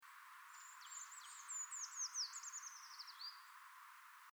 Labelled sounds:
Eurasian Treecreeper (Certhia familiaris)
- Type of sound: song
- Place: Naturpark Stromberg-Heuchelberg, Baden-Württemberg, Germany
- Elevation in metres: 360
- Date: 2014-02-08
- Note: Late morning. Probably same ind. as XC167853